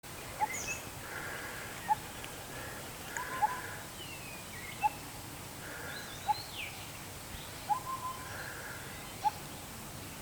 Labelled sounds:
Coppersmith Barbet (Psilopogon haemacephalus)
- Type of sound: song
- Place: Tatkon, Yamethin, Naypyidaw Union Territory, Myanmar
- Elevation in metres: 440
- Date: 2015-10-27 08:30